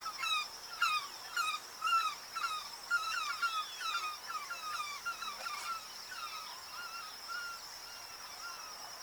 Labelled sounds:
Guira Cuckoo (Guira guira)
- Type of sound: flight call
- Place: Doutor Pedrinho, Doutor Pedrinho, Santa Catarina, Brazil
- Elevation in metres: 500
- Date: 2015-05-06 10:29